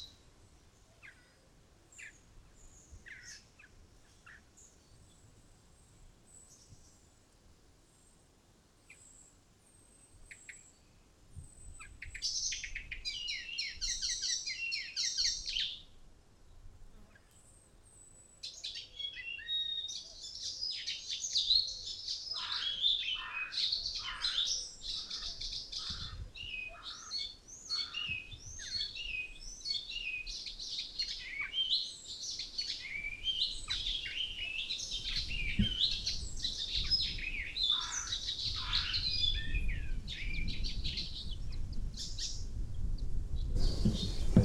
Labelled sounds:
Icterine Warbler (Hippolais icterina)
- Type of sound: song